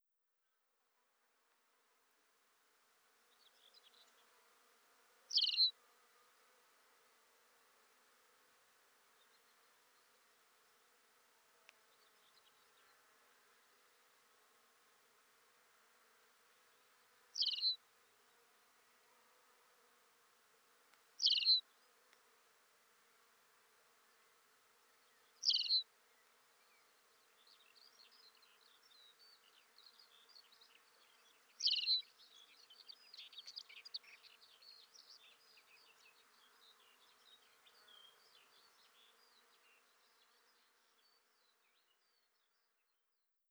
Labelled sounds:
Tawny Pipit (Anthus campestris)
- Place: Arrondissement de Grasse (near Caussols), Alpes-Maritimes, Provence-Alpes-Côte d'Azur, France
- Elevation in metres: 1300
- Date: 2023-05-26 08:30